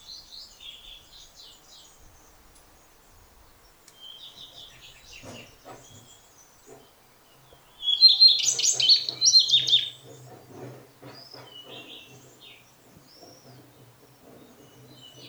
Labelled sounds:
Common Redstart (Phoenicurus phoenicurus)
- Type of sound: song